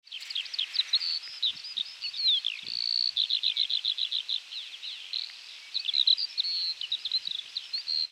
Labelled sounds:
Eurasian Skylark (Alauda arvensis)
- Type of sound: song
- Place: Mercantour National Park (near Saorge), Alpes-Maritimes, Provence-Alpes-Côte d'Azur, France
- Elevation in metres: 2000
- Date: 2011-06-03 09:00